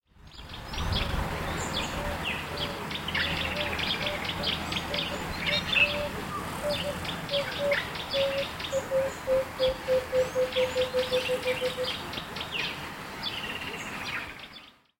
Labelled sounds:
Emerald-spotted Wood Dove (Turtur chalcospilos)
- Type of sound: song
- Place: Ngamiland South District, North West, Botswana
- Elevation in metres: 950
- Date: 2014-02-11 12:32